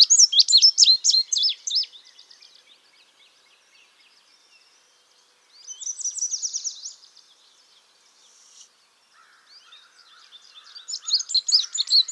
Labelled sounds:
Indigo Bunting (Passerina cyanea)
- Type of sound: song